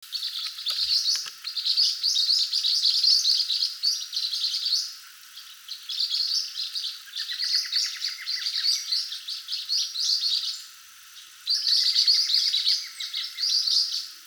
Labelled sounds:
Cobalt-rumped Parrotlet (Forpus xanthopterygius)
- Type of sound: call
- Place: Três Lagoas, Três Lagoas, Mato Grosso do Sul, Brazil
- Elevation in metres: 320
- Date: 2019-07-28 05:30
- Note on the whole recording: FCF 2684